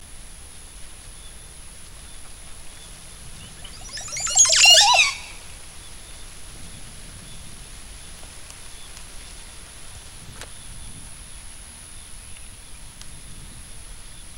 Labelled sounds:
Montezuma Oropendola (Psarocolius montezuma)
- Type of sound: song
- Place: Las Choapas, Vera Cruz, Mexico
- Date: 2003-04-06 17:00
- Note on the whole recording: ID certainty 100%. (Archiv. tape 161 side B track 22 seq. A)